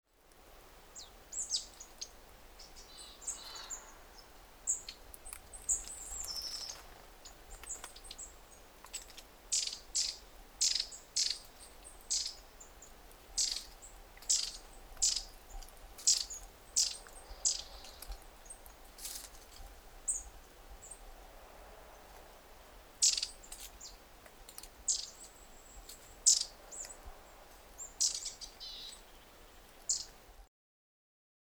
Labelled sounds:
Long-tailed Tit (Aegithalos caudatus)
- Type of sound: call
- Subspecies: caudatus
- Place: Gmina Iłowo-Osada (near Iłowo-Osada), Działdowo County, Warmian-Masurian Voivodeship, Poland
- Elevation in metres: 160
- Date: 2016-12-16 12:30